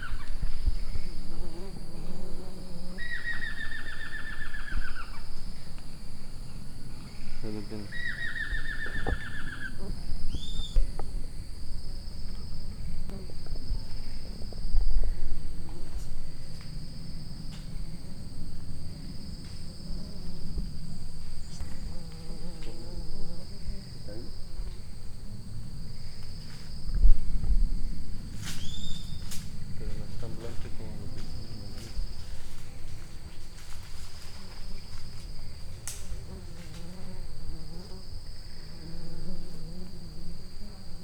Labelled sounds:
Amazonian Barred Woodcreeper (Dendrocolaptes certhia)
- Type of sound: alarm call, song
- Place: Cerro Capricho, San José Del Guaviare, Guaviare, Colombia
- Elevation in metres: 260
- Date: 2016-10-20 12:00
- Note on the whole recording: Inside of secondary forest